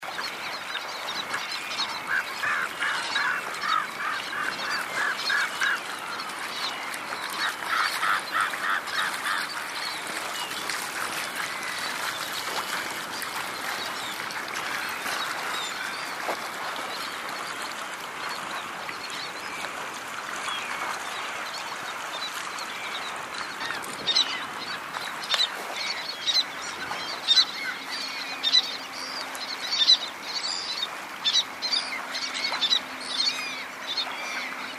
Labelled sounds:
Slender-billed Gull (Chroicocephalus genei)
- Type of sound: call
- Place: Barr al Hikman: Shannah area, Oman
- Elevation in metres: -40
- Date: 2018-03-25 10:46
- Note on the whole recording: Flock of about 2000 predominantly second calender-year gulls feeding on small fish while swimming. In the background Saunders's and/or little terns